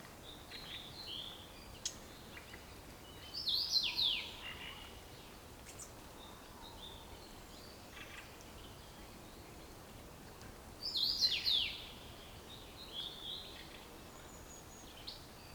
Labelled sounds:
Common Rosefinch (Carpodacus erythrinus)
- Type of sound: song